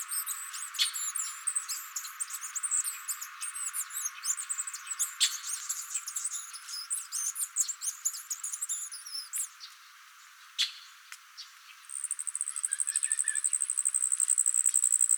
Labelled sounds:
Bee Hummingbird (Mellisuga helenae)